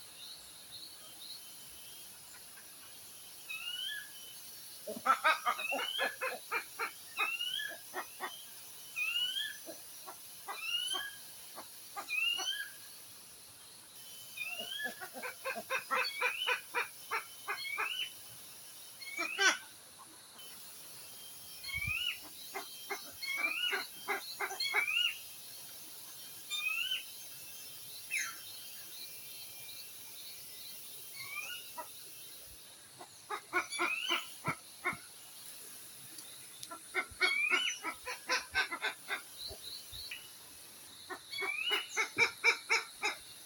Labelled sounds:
Boat-billed Heron (Cochlearius cochlearius)
- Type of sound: song